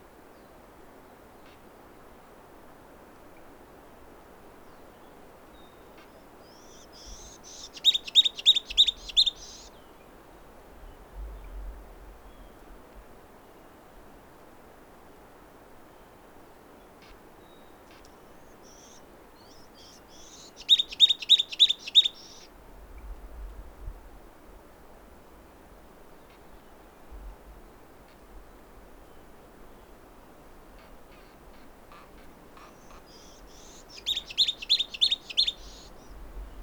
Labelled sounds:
Des Murs's Wiretail (Sylviorthorhynchus desmurii)
- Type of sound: song